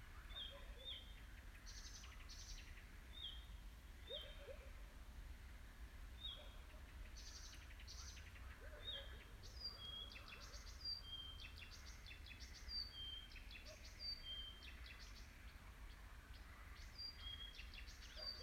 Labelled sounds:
Blyth's Reed Warbler (Acrocephalus dumetorum)
- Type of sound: song